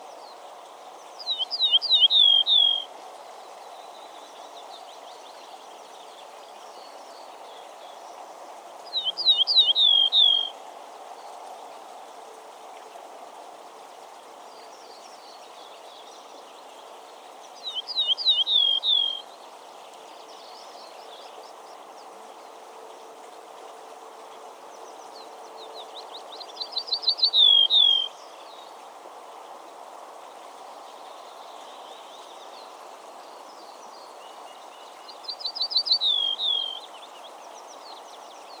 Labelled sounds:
Ortolan Bunting (Emberiza hortulana)
- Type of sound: song
- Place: Hörnefors, Umeå, Västerbottens län, Sweden
- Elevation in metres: 20
- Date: 2017-05-24 07:30